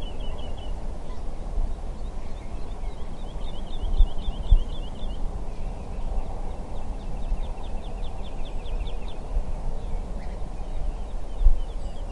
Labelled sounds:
Woodlark (Lullula arborea)
- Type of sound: song